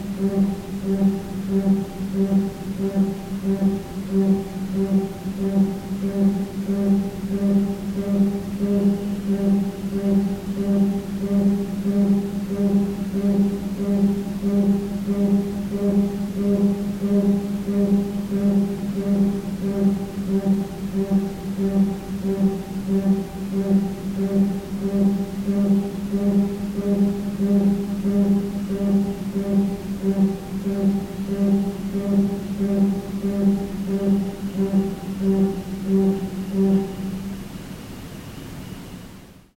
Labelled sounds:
Japanese Scops Owl (Otus semitorques)
- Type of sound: call